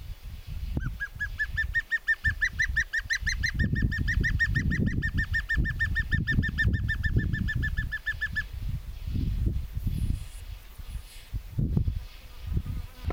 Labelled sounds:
Pale Chanting Goshawk (Melierax canorus)
- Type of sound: call